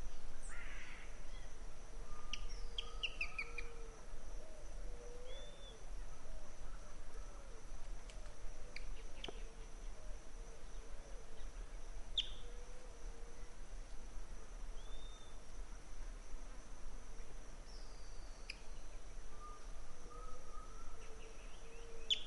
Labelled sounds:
Pearly-vented Tody-Tyrant (Hemitriccus margaritaceiventer)
- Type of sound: song